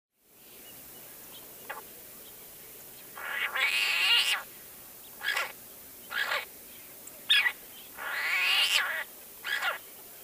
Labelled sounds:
Tricolored Blackbird (Agelaius tricolor)
- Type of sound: song
- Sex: male
- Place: Panoche Rd, (near Paicines), San Benito County, California, United States
- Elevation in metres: 280
- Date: 2017-01-25 12:22
- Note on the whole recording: on a telephone pole near a large blackbird flock in field